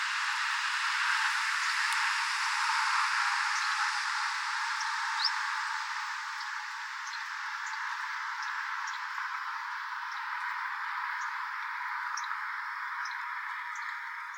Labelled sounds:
Yellowhammer (Emberiza citrinella)